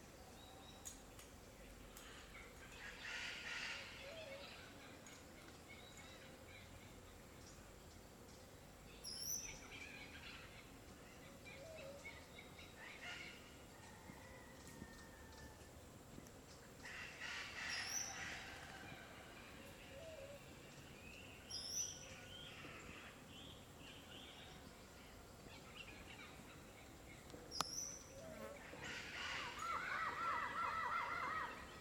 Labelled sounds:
Ochre-lored Flatbill (Tolmomyias flaviventris)
- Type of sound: song